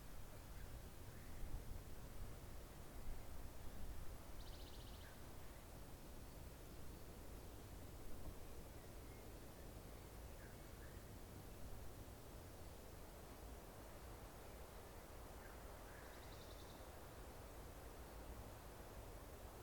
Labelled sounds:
Black Grouse (Lyrurus tetrix)
- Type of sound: song